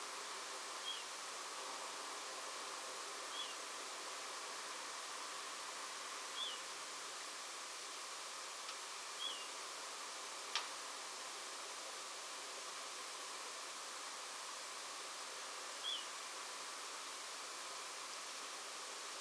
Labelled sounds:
Little Ringed Plover (Charadrius dubius)
- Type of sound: nocturnal flight call
- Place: Premià de Mar, Spain
- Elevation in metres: 0
- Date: 2022-05-28 03:30